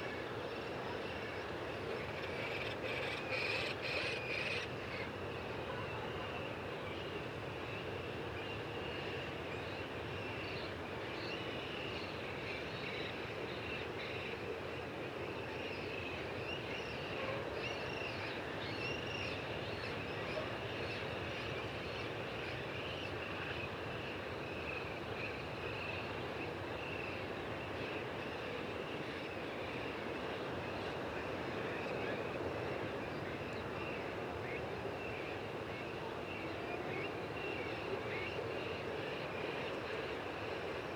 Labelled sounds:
Cassin's Auklet (Ptychoramphus aleuticus)
- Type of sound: song